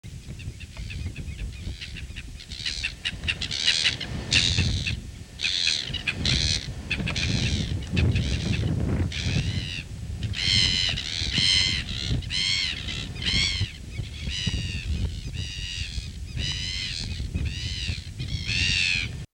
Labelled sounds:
Brown-hooded Gull (Chroicocephalus maculipennis)
- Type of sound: alarme
- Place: Estância Santa Maria - Jaguarão, Rio Grande do Sul, Brazil
- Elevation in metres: 25
- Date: 2005-07-31 08:22